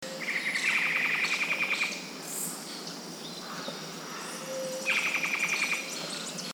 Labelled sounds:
Goeldi's Antbird (Percnostola goeldii)
- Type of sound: alarm call
- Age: adult
- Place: Purus River, Boca do Acre, State of Amazonas, Brazil
- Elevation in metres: 150
- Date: 2017-07-24 06:30
- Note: FCF02210 - Fonoteca Casa da Floresta